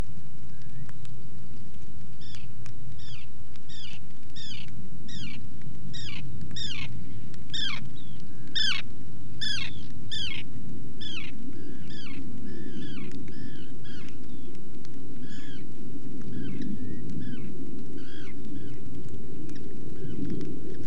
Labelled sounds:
Common Tern (Sterna hirundo)
- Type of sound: flight call
- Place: Carne, Wexford, County Wexford, Ireland
- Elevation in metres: 0
- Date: 2022-07-29 07:30